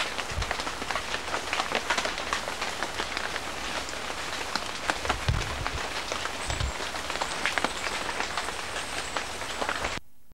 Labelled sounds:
Pearled Treerunner (Margarornis squamiger)
- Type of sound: call